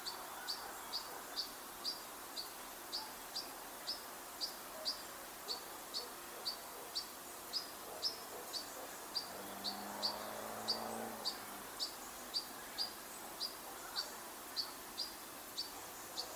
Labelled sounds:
European Pied Flycatcher (Ficedula hypoleuca)
- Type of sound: call
- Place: Briteiros (Santo Estêvão), Guimarães, Braga, Portugal
- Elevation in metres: 130
- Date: 2022-09-24 18:59